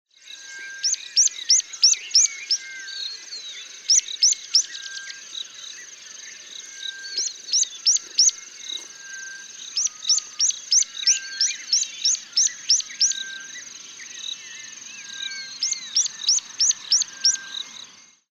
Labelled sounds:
Tawny-flanked Prinia (Prinia subflava)
- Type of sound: song
- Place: farms west of Chisamba, Central province, Zambia
- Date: 2017-12-04 05:45